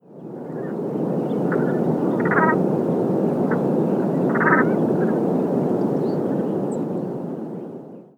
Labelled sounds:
Brant Goose (Branta bernicla)
- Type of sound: call
- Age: adult
- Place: Morro Bay State Park Campground (near Morro Bay), San Luis Obispo County, California, United States
- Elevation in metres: 0
- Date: 2021-12-26 8:59